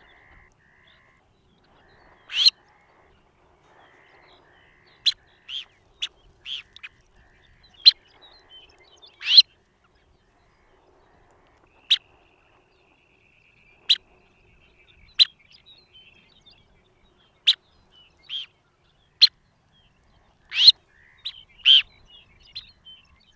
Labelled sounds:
Red Phalarope (Phalaropus fulicarius)
- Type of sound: call